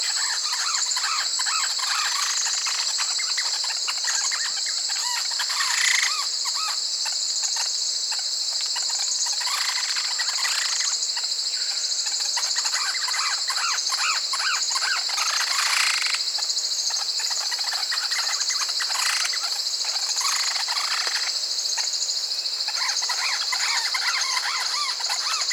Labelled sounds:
Sooty Antbird (Percnostola fortis)
- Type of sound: call
- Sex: female, male
- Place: Reserva Natural Palmarí, Rio Javarí, AM, Brazil
- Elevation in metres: 80
- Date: 2018-09-10 08:00